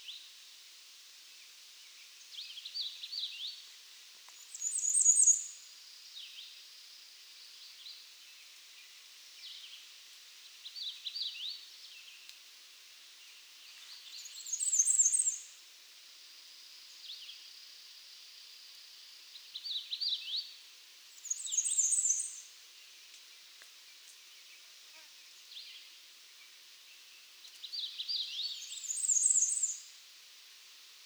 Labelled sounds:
Bay-breasted Warbler (Setophaga castanea)
- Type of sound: song